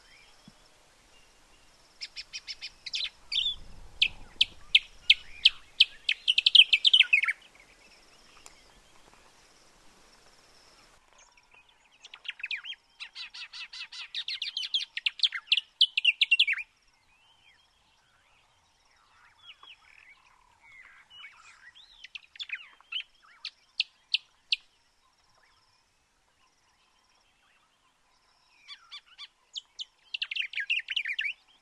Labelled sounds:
Moustached Grass Warbler (Melocichla mentalis)
- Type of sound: song